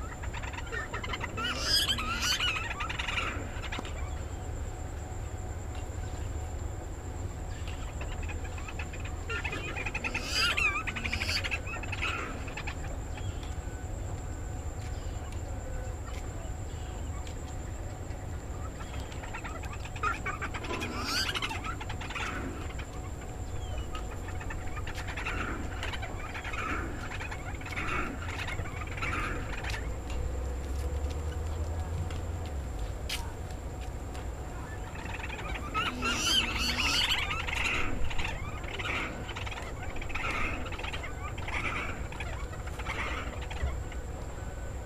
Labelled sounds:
Black Crake (Zapornia flavirostra)
- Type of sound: song